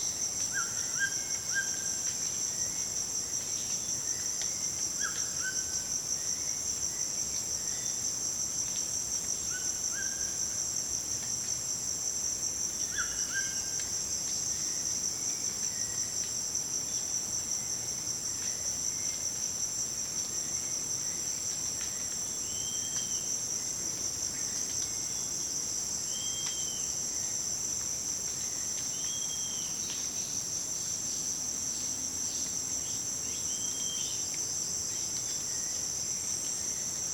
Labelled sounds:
White-throated Toucan (Ramphastos tucanus)
- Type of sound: song